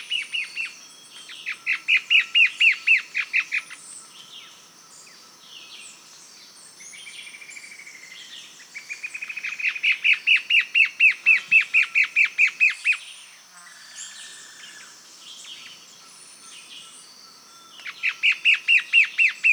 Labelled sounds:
Silvery-flanked Antwren (Myrmotherula luctuosa)
- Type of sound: song